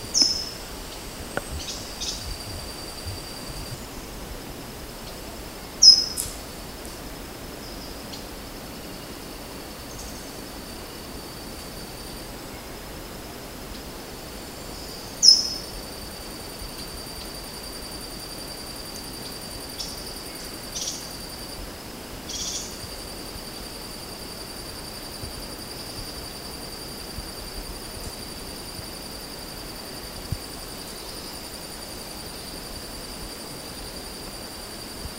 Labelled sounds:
Chestnut-crested Yuhina (Staphida everetti)
- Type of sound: song?